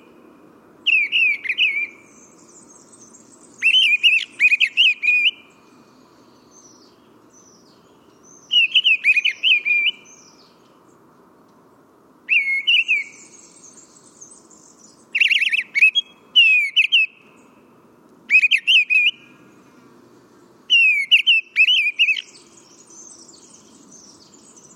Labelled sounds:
Mistle Thrush (Turdus viscivorus)
- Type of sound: song